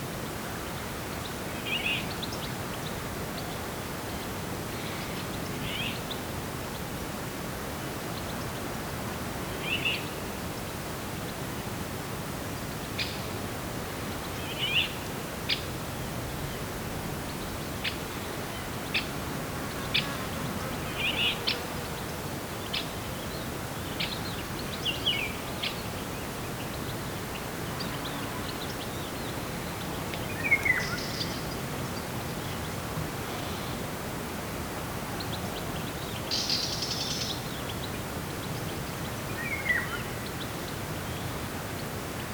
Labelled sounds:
Eurasian Golden Oriole (Oriolus oriolus)